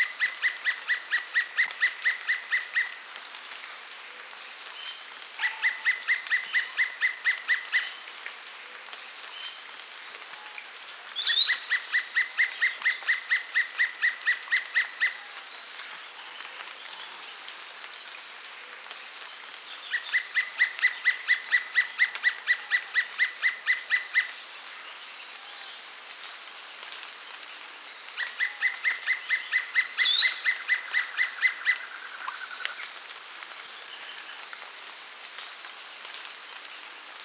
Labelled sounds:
Northern White-fringed Antwren (Formicivora intermedia)
- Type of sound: song